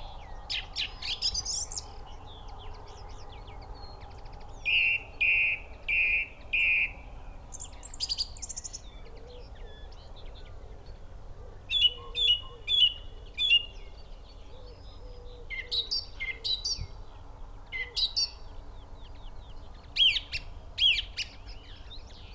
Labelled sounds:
Song Thrush (Turdus philomelos)
- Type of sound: song